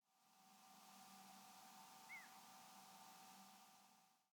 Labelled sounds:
Little Bittern (Ixobrychus minutus)
- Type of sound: nocturnal flight call
- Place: Panazol, Haute-Vienne, Nouvelle-Aquitaine, France
- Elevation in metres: 300
- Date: 2021-09-21 00:59